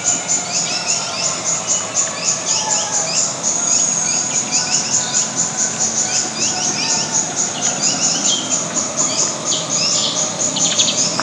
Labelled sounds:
Salvadori's Pheasant (Lophura inornata)
- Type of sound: call